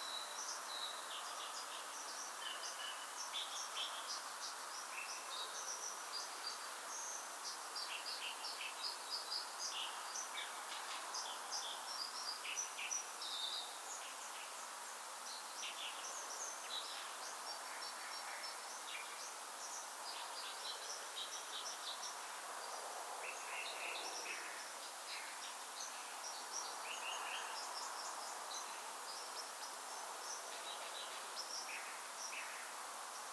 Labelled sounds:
White-throated Dipper (Cinclus cinclus)
- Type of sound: song